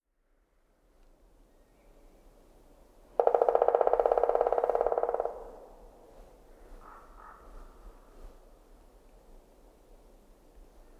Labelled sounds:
Black Woodpecker (Dryocopus martius)
- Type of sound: drumming
- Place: Haaslava Parish, Tartumaa, Estonia
- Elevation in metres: 70
- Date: 2019-03-13 09:00